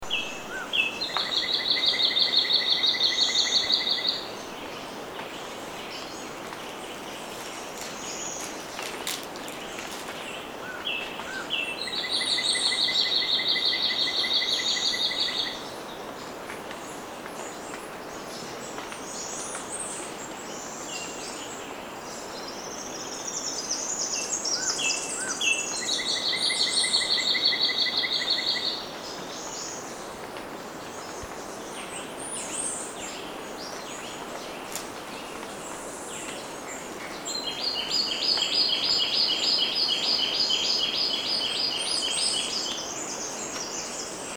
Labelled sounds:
Ochre-breasted Tanager (Chlorothraupis stolzmanni)
- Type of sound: song
- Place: Reserva Natural río Ñambí, Vereda el Barro, Altaquer, Barbacoas, Nariño., Colombia
- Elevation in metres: 1400
- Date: 2017-08-01 06:30